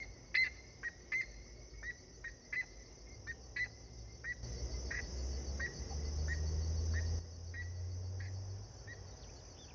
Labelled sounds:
Buff-necked Ibis (Theristicus caudatus)
- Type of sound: flight call
- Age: adult
- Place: Campus UFSC, Santa Catarina Island (near Florianópolis), Florianópolis, Santa Catarina, Brazil
- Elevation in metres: 10
- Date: 2021-10-02 08:56
- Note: Parabolic System GM01 and Omnidirecional Mic Boya BY-M1